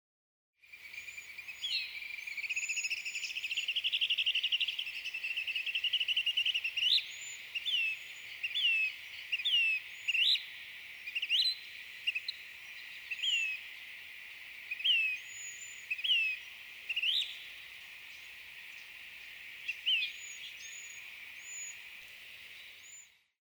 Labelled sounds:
Say's Phoebe (Sayornis saya)
- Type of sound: call
- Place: Poggi Creek greenbelt (park on Main Street) Chula Vista, San Diego County, California, United States
- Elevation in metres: 30
- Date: 2012-12-08 10:33